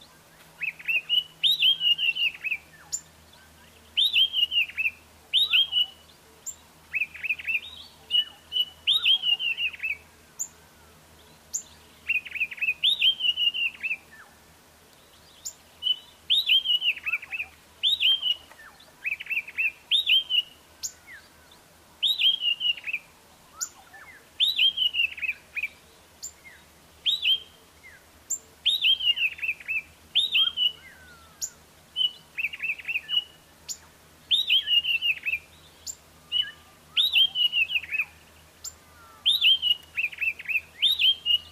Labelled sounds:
White-browed Scrub Robin (Cercotrichas leucophrys)
- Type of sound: song
- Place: Port Alfred, Western District, Eastern Cape, South Africa
- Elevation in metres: 140
- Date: 2019-08-10 08:30
- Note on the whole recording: Bird seen singing from the top of a small tree in the early morning on a warm later winter's day